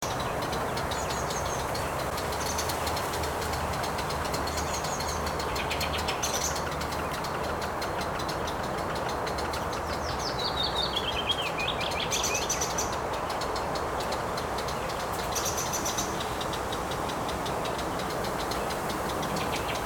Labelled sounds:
Eurasian Wryneck (Jynx torquilla)
- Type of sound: alarm call
- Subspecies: torquilla
- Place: Cheboksary, gorod Cheboksary, Республика Чувашская - Чувашия, Russian Federation
- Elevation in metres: 190
- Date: 2014-06-25 13:00